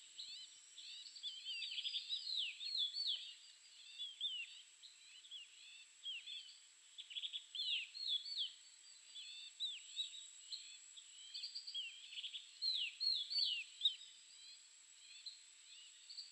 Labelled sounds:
Vinous-throated Parrotbill (Sinosuthora webbiana)
- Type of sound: call